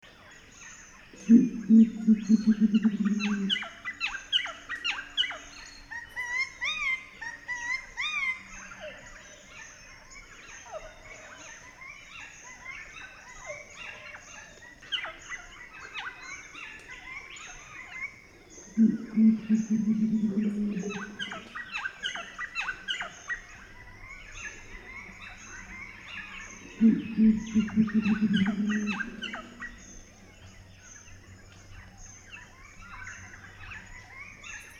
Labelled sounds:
Goliath Imperial Pigeon (Ducula goliath)
- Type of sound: song
- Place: Parc les Grandes Fougeres, France
- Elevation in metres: 440
- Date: 2015-12-18 06:00
- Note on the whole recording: songs from an unseen bird in tall but disturbed humid forest